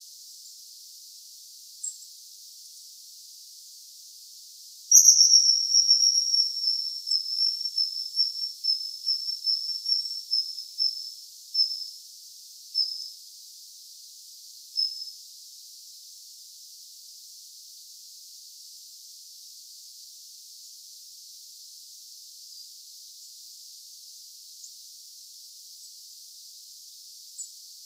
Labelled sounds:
Common Kingfisher (Alcedo atthis)
- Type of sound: call
- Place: Augsburg, Lech km 47, 0--km 50, 4, Germany
- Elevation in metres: 500
- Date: 2013-10-01 08:00
- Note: in a backwater of river Lech km: 50,3 -....sound was trapped